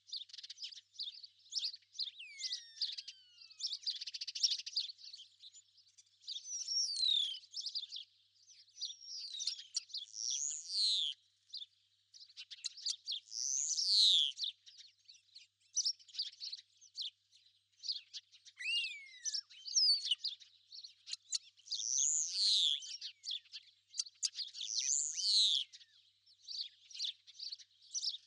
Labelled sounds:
Spotless Starling (Sturnus unicolor)